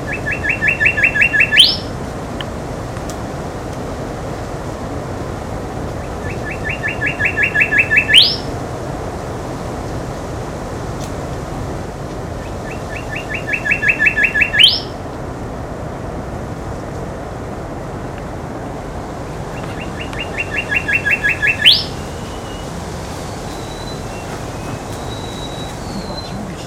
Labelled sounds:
Mangrove Whistler (Pachycephala cinerea)